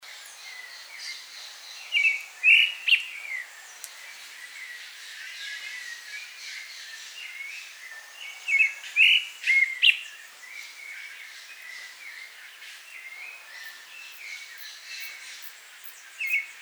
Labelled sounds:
Creamy-bellied Thrush (Turdus amaurochalinus)
- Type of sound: song
- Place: Ubatuba, SP. Praia Vermelha do Sul, Brazil
- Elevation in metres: 10
- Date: 2016-01-09 15:45
- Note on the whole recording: in garden of house beside the sea - part of more than one hour's continuous song